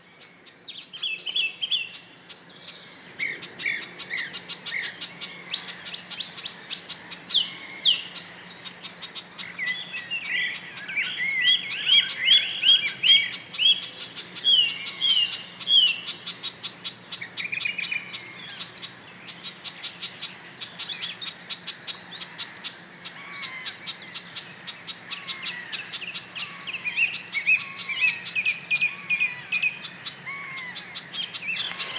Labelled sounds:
Garden Warbler (Sylvia borin)
- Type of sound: alarm call
- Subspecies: borin
- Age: adult
- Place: Carsington Water, Derbyshire, England, United Kingdom
- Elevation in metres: 200
- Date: 2021-05-28 08:00
- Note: Recording not modified. Bird alarm-calling, presumably had nest nearby